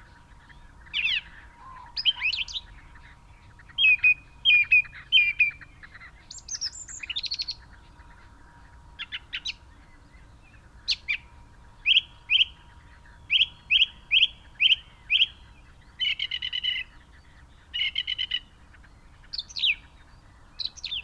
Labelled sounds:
Song Thrush (Turdus philomelos)
- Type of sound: song